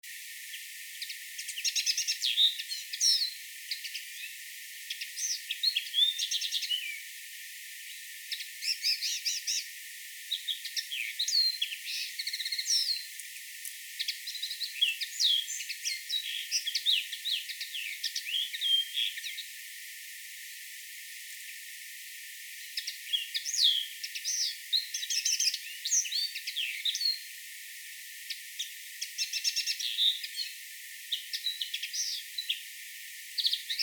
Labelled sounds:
Common Linnet (Linaria cannabina)
- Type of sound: song
- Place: Staroye Kotyakovo, Batyrevskiy rayon, Chuvash Republic, Russian Federation
- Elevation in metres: 90
- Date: 2014-07-26 17:30